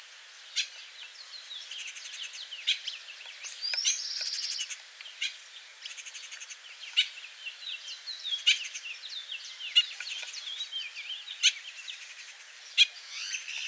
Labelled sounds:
Black-backed Oriole (Icterus abeillei)
- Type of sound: call
- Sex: male
- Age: adult
- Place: Mx, Distrito Federal, Lomas de Bezares, Calle Colina, Mexico
- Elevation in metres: 2400
- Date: 2020-07-12 07:30